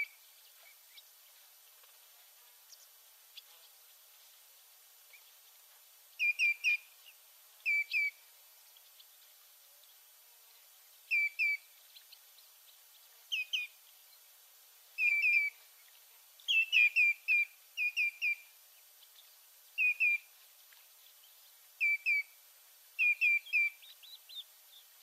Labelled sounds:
Common Greenshank (Tringa nebularia)
- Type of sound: call